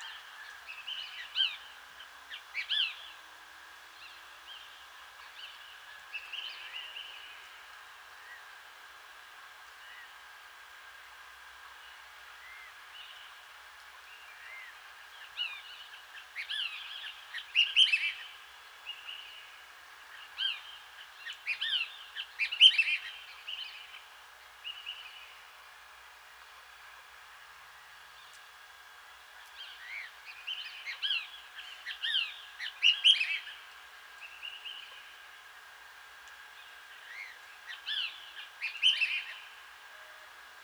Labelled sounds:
Cassin's Kingbird (Tyrannus vociferans)
- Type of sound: dawn song
- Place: Oaxaca, San Augustin Etla, terreno de Golf, Mexico
- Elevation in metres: 1700
- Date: 2024-04-17 05:02